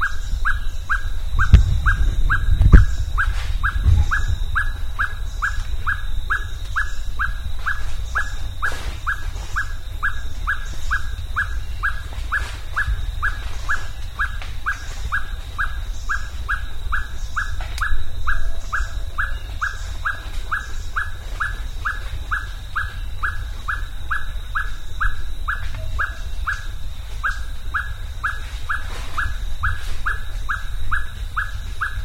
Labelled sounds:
Blackish Tapaculo (Scytalopus latrans)
- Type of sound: song